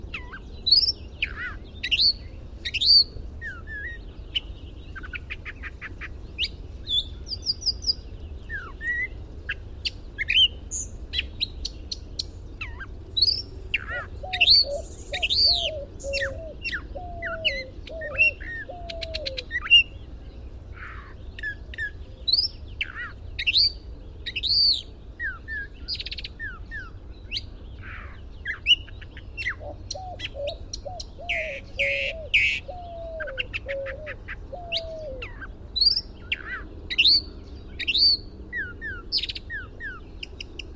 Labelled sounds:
Ocellated Thrasher (Toxostoma ocellatum)
- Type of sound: song
- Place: Montealbán, Santa María Atzompa, Oaxaca, Mexico
- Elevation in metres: 1900
- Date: 2015-06-26 09:00